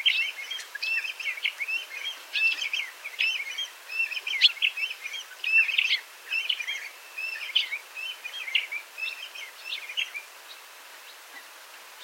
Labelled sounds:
Red-winged Francolin (Scleroptila levaillantii)